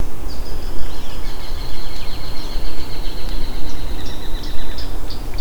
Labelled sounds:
Silvery-throated Spinetail (Synallaxis subpudica)
- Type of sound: song
- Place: Reserva Natural La Cabaña, Tunja, Boyacá, Colombia
- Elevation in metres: 2900
- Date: 2019-04-20 7:36